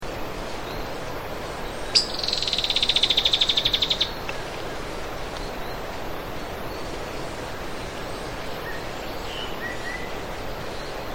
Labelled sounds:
Streaked Tuftedcheek (Pseudocolaptes boissonneautii)
- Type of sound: Song, two birds
- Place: Chojña Khota, second lower camp; near Inquisivi, La Paz, Bolivia
- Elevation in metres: 2850
- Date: 1993-12-10 6:00